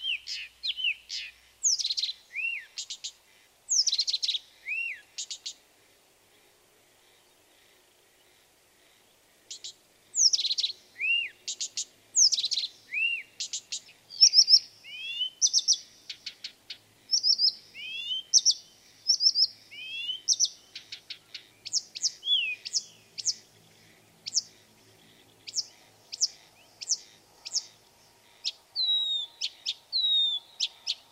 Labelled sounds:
Blyth's Reed Warbler (Acrocephalus dumetorum)
- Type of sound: song